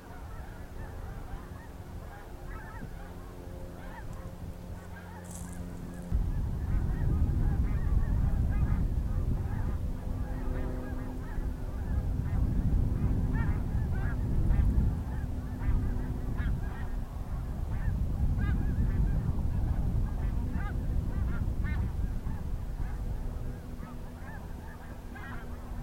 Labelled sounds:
Snow Goose (Anser caerulescens)
- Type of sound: flight call